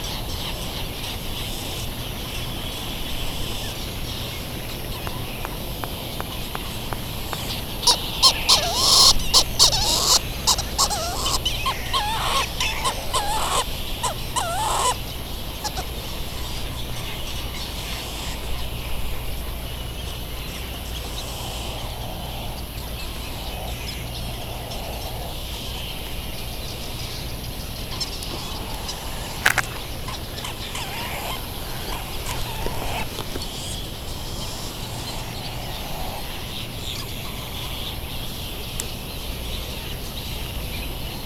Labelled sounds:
Bonin Petrel (Pterodroma hypoleuca)